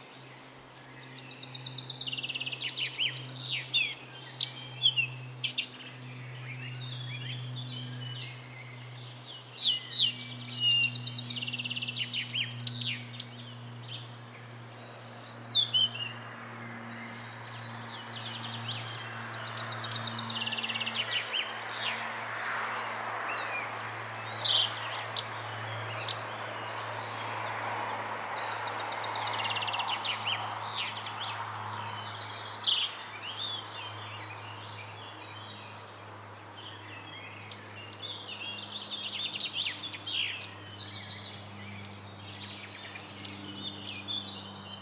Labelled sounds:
Collared Flycatcher (Ficedula albicollis)
- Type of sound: song